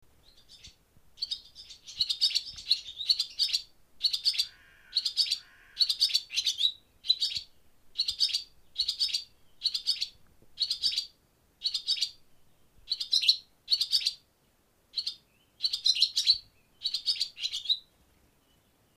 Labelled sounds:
Barn Swallow (Hirundo rustica)
- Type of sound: call
- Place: F81 - SENOUILLAC, La Maurenie, France
- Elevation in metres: 240